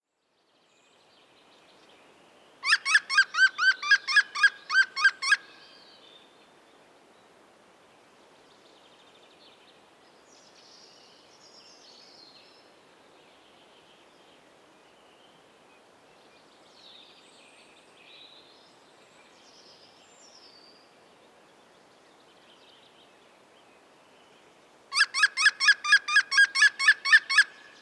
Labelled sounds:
European Green Woodpecker (Picus viridis)
- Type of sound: song
- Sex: male
- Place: Võru, Võru linn, Võru maakond, Estonia
- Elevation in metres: 70
- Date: 2022-05-01 06:00
- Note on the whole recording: Hpf. Location and date are not exact. Same as XC740349